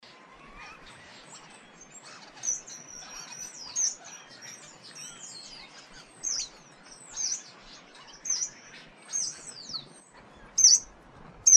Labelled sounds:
Yellow-browed Warbler (Phylloscopus inornatus)
- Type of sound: call
- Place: Maywick, Shetland, United Kingdom
- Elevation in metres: 30
- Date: 2009-10-15
- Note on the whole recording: Migrant recorded in small garden